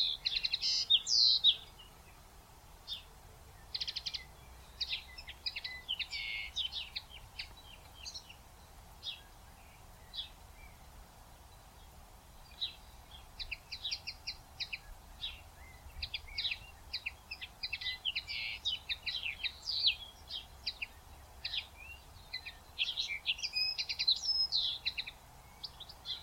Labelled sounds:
Common Linnet (Linaria cannabina)
- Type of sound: song